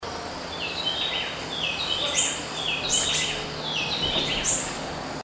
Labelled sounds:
Rufous-breasted Wren (Pheugopedius rutilus)
- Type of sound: song
- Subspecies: hyperythrus
- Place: Costa Rica Los Cusingos, Alexander Skutch Farm, Costa Rica
- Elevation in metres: 800
- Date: 2012-07-07